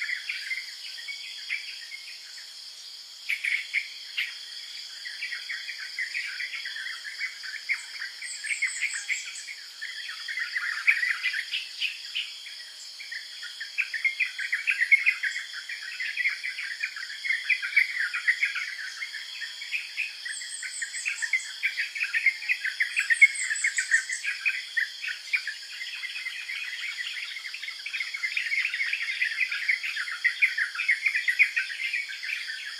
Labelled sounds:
Yellow-vented Bulbul (Pycnonotus goiavier)
- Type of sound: song